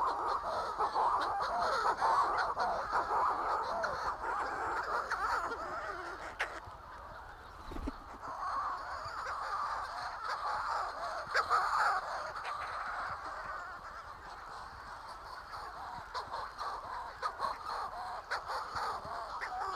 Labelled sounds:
Manx Shearwater (Puffinus puffinus)
- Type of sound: call